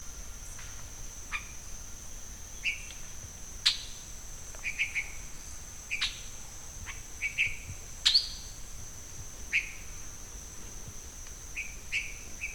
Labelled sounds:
Epaulet Oriole (Icterus cayanensis)
- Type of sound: song
- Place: Carajás, Aguas Claras area, Pará, Brazil
- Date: 2005-01-11 11:30
- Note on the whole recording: ID certainty 100%. (Archiv. tape 352 side A track 20 seq. A)